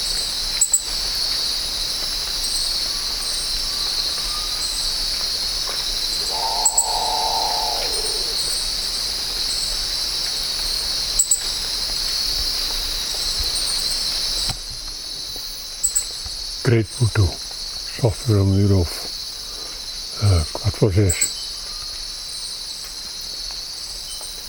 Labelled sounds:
Great Potoo (Nyctibius grandis)
- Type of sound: song